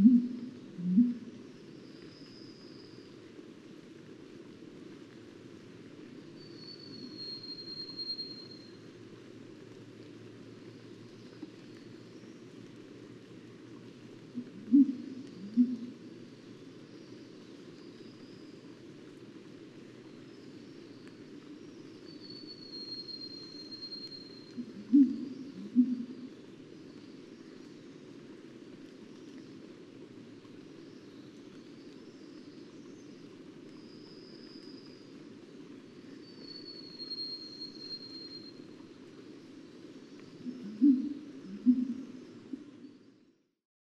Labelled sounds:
Mountain Imperial Pigeon (Ducula badia)
- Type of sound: song